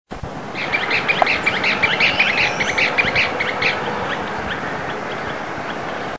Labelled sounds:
Yellow Tyrannulet (Capsiempis flaveola)
- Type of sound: song
- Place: Pernambuco, Vitória de Santo Antão, Brazil
- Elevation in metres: 135
- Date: 2007-01-12